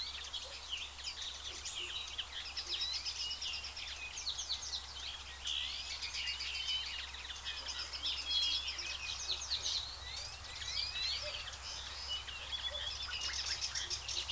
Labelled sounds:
Common Linnet (Linaria cannabina)